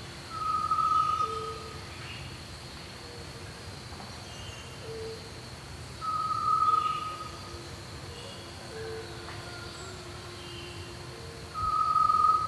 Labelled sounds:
Grey Tinamou (Tinamus tao)
- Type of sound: advertising song of female